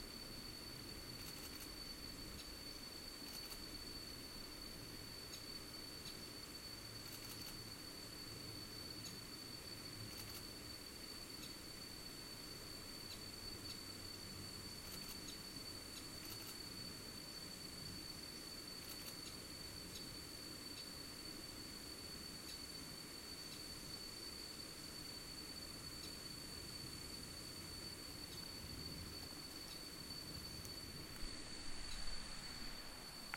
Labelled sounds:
Tablas Fantail (Rhipidura sauli)
- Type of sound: call